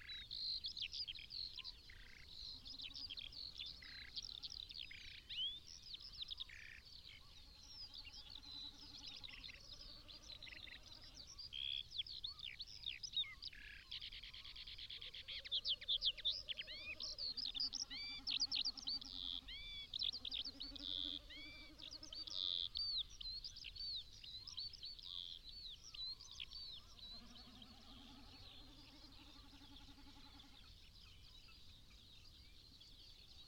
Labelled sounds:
Common Snipe (Gallinago gallinago)